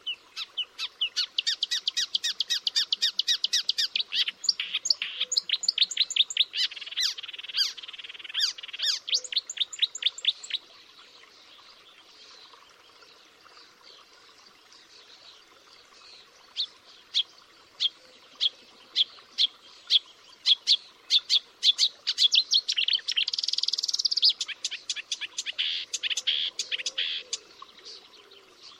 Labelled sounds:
Marsh Warbler (Acrocephalus palustris)
- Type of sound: Song